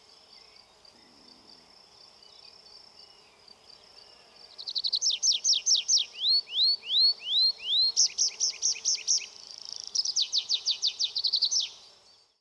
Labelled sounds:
Tree Pipit (Anthus trivialis)
- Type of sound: song